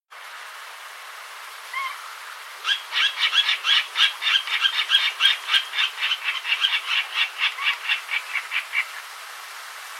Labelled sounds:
Virginia Rail (Rallus limicola)
- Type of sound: call
- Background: Sora (Porzana carolina)
- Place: Pintail Lake, Show Low, Navajo County, Arizona, United States
- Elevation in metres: 1900
- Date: 2015-09-12 12:00
- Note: Same bird(s) as XC292117 and XC292118. Amplification, low and high pass filters used in Audacity